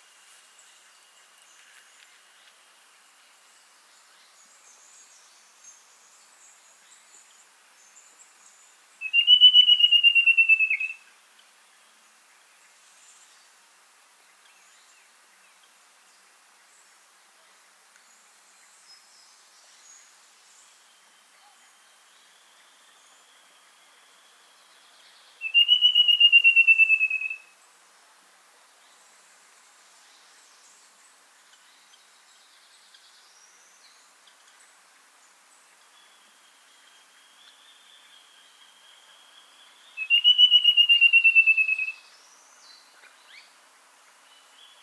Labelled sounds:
Slaty-crowned Antpitta (Grallaricula nana)
- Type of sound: song